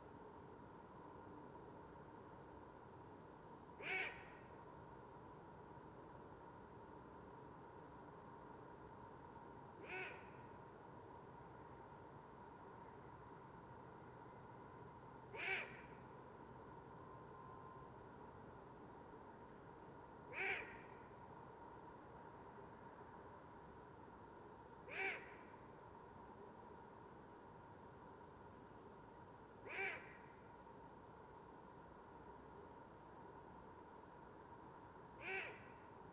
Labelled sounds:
Grey Heron (Ardea cinerea)
- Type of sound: nocturnal flight call